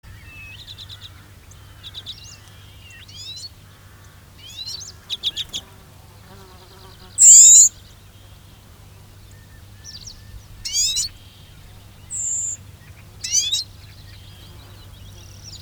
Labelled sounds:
Common Redpoll (Acanthis flammea)
- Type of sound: call, song
- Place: Zapolyarnyy rayon, Nenetskiy, Russian Federation
- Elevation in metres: 0
- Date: 2017-06-23 04:30